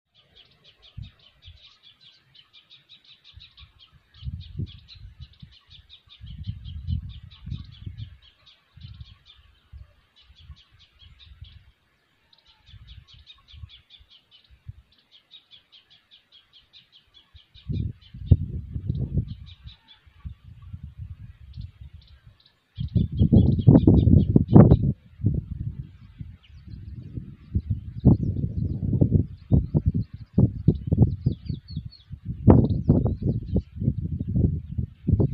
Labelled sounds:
Scarlet-chested Sunbird (Chalcomitra senegalensis)
- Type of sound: call
- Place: Oldonyosambu, Arusha, Tanzania
- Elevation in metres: 1800
- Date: 2020-12-17 11:02